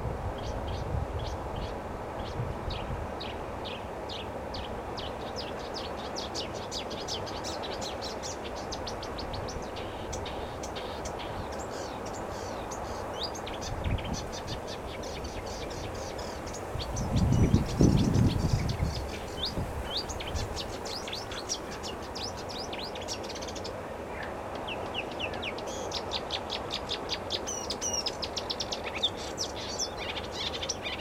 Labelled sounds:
Marsh Warbler (Acrocephalus palustris)
- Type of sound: song